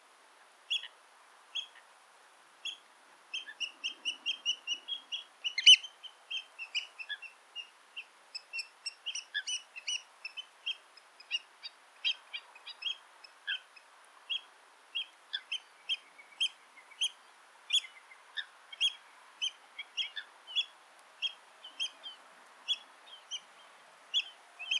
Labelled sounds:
Eurasian Oystercatcher (Haematopus ostralegus)
- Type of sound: call
- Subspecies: ostralegus
- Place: Drijdyck, Verrebroek, Oost-Vlaanderen, Vlaanderen, Belgium
- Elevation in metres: 0
- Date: 2023-07-18 14:45
- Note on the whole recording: 2-3 birds calling, on presumed breeding site